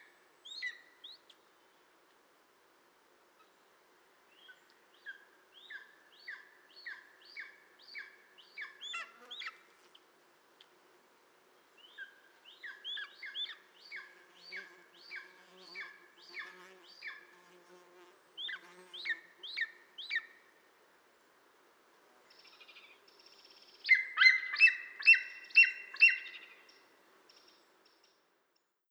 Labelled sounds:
Golden Eagle (Aquila chrysaetos)